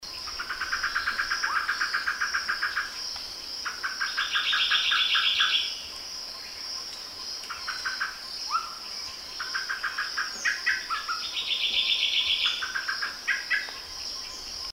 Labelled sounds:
Little Greenbul (Eurillas virens)
- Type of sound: call
- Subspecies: virens
- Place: Mount Cameroon, Cameroon
- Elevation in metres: 1000
- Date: 2012-03-27